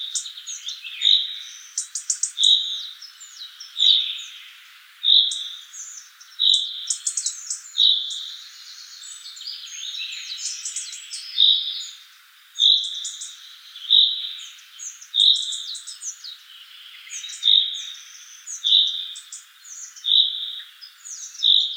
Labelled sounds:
Spotted Flycatcher (Muscicapa striata)